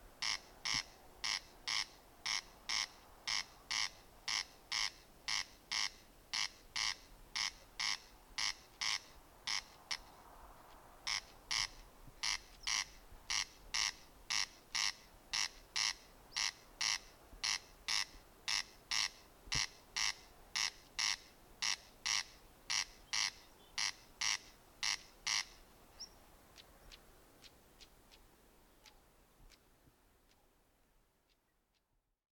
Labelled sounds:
Corn Crake (Crex crex)
- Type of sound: call